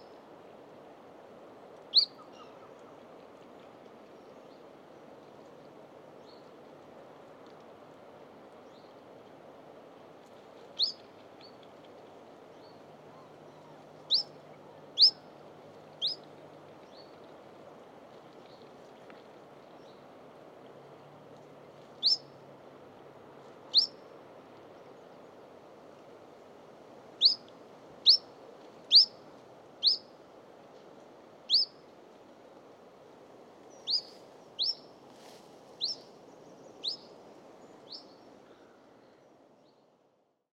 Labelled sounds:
Common Chiffchaff (Phylloscopus collybita)
- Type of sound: call